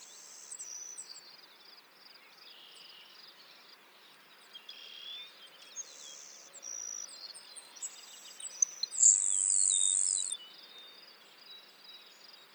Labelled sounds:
Grasshopper Sparrow (Ammodramus savannarum)
- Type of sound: song